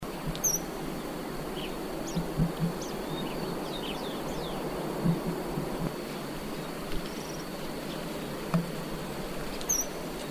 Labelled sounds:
White-headed Marsh Tyrant (Arundinicola leucocephala)
- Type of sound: call
- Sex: male
- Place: Pirassununga, São Paulo, Brazil
- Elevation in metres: 550
- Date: 2010-11-12 10:00